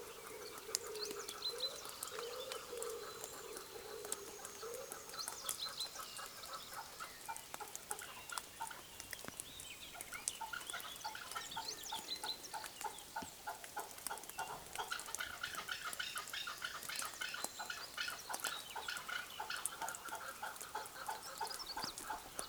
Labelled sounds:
Chukar Partridge (Alectoris chukar)
- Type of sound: song